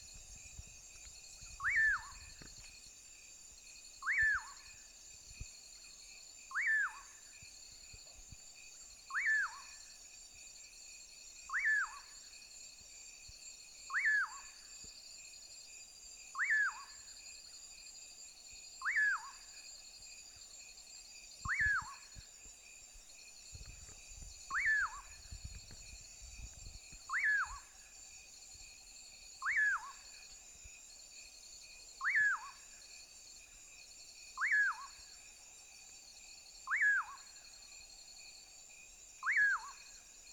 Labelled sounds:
Pauraque (Nyctidromus albicollis)
- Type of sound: song